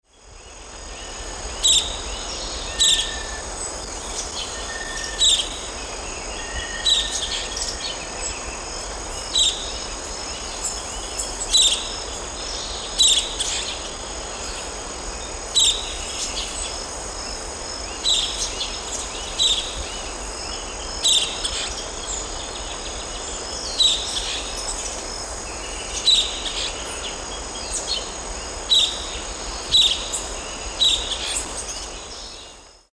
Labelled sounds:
Boat-billed Flycatcher (Megarynchus pitangua)
- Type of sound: dawn song
- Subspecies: chrysogaster
- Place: Esmeraldas: Playa de Oro, village and vicinity, Río Santiago, Ecuador
- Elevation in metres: 60